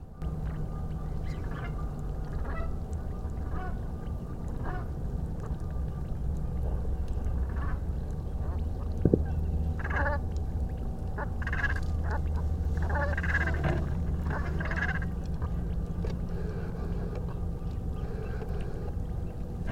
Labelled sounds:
Brant Goose (Branta bernicla)
- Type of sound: call
- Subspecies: nigricans
- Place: Paredones, Ahome, Sinaloa, Mexico
- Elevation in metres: 0
- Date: 2020-01-12 09:30